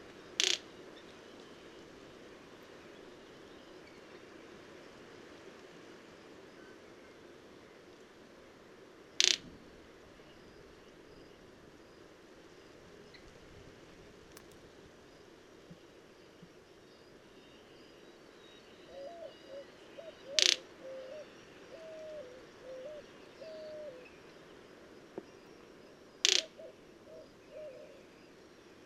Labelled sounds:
Greater Roadrunner (Geococcyx californianus)
- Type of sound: bill rattle